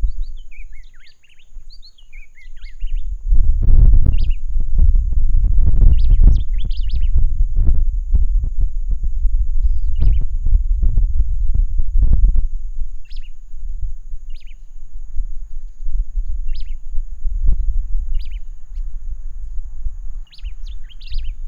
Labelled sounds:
Superciliated Wren (Cantorchilus superciliaris)
- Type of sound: call, song
- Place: Subida Alta, Isla Puná, Ecuador
- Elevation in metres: 10
- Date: 2016-07-15 16:00
- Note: Wind in the intervals between song bouts and calls. In scrub patches